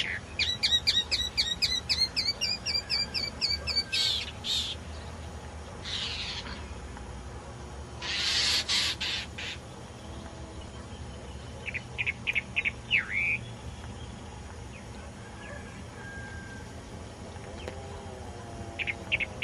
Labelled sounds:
Chalk-browed Mockingbird (Mimus saturninus)
- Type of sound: song